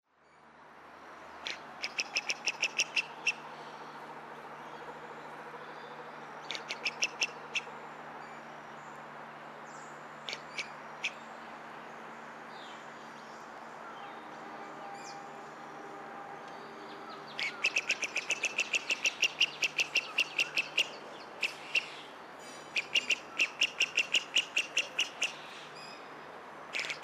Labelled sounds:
Raja Shelduck (Radjah radjah)
- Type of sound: call
- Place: Cairns, Queensland, Australia
- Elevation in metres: 0
- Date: 2015-08-11 08:30